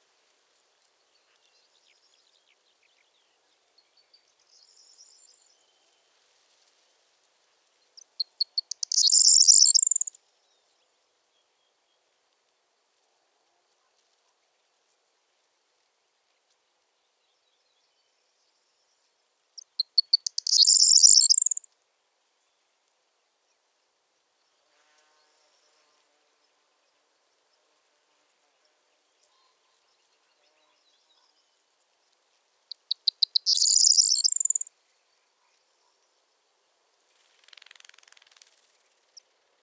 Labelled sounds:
Corn Bunting (Emberiza calandra)
- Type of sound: song